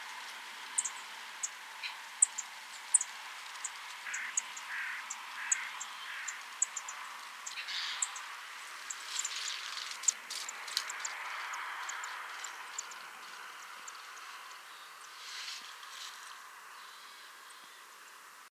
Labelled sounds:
Cirl Bunting (Emberiza cirlus)